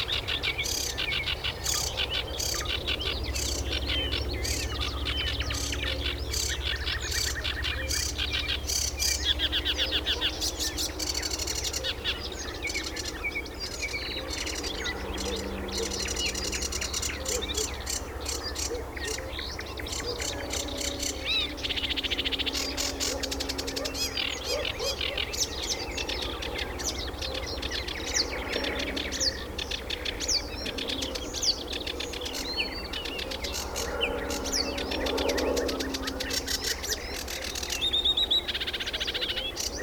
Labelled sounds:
Sedge Warbler (Acrocephalus schoenobaenus)
- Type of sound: song